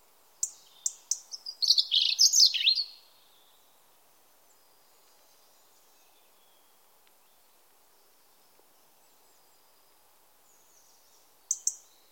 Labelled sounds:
European Robin (Erithacus rubecula)
- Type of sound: song